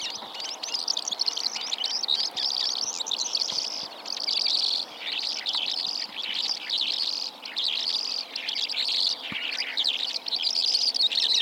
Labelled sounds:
Calandra Lark (Melanocorypha calandra)
- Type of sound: song
- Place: Timoneda d'Alfés, Segrià, Catalunya, Spain
- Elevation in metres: 190
- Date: 2019-06-08 06:30
- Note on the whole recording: Calandra Lark crystallised song early in the morning. High pass filter applied below 1kHz